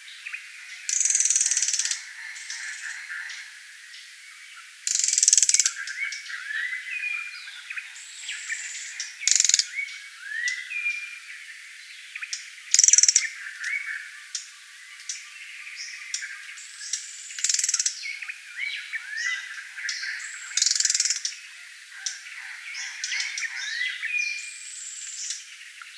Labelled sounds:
Swynnerton's Robin (Swynnertonia swynnertoni)
- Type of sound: call